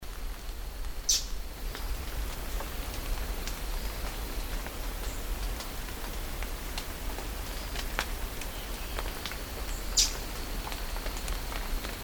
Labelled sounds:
Rufous Gnateater (Conopophaga lineata)
- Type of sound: Call
- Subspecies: vulgaris
- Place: Parque Nacional Itatiaia (Hotel Simon), Rio de Janeiro, Brazil
- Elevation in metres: 1080
- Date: 2004-02-23